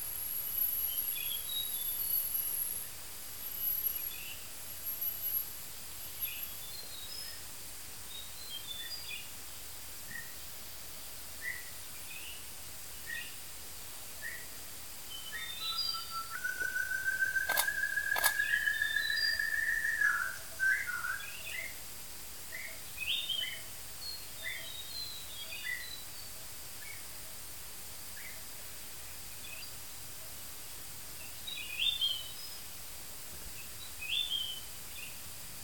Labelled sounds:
Ferruginous Partridge (Caloperdix oculeus)
- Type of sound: call